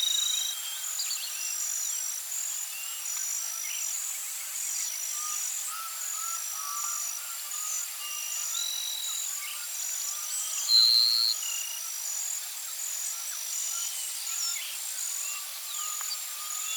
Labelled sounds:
Grassland Sparrow (Ammodramus humeralis)
- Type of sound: song